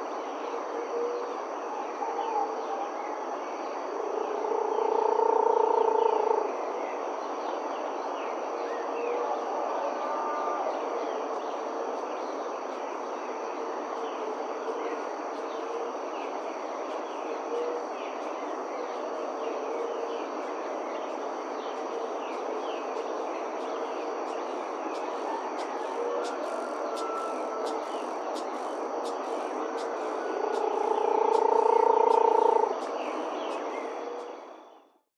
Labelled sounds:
West Peruvian Screech Owl (Megascops roboratus)
- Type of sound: song